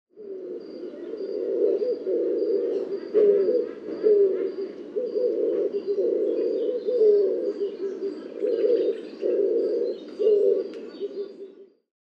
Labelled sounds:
Dusky Turtle Dove (Streptopelia lugens)
- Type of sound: song
- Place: Negash lodge, Ethiopia
- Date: 2015-12-21 6:15